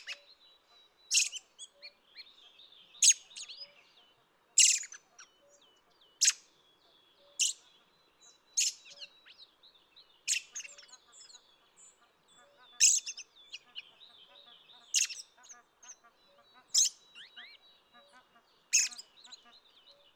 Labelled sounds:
Red-throated Thrush (Turdus ruficollis)
- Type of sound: song